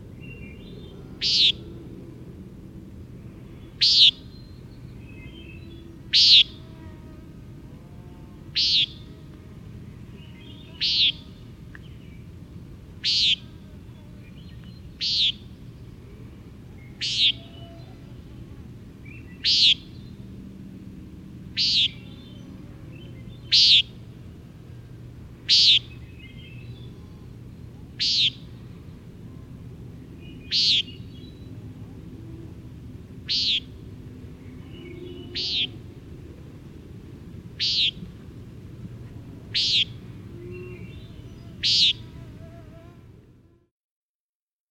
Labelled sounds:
Common Nighthawk (Chordeiles minor)